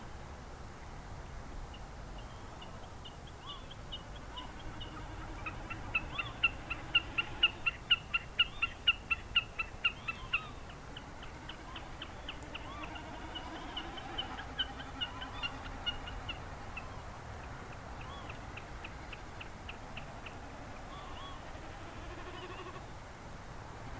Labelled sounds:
Common Snipe (Gallinago gallinago)
- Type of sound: drumming, flight call, song
- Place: Belmullet, Mayo, County Mayo, Ireland
- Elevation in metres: 10
- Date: 2022-06-06 23:30